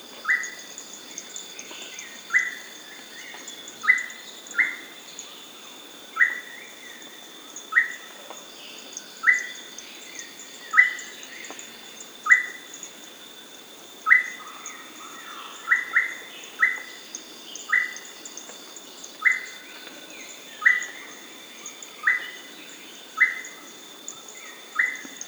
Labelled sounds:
Cryptic Antthrush (Chamaeza meruloides)